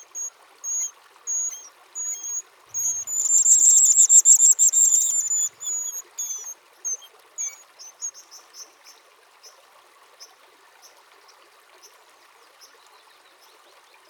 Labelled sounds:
White-throated Dipper (Cinclus cinclus)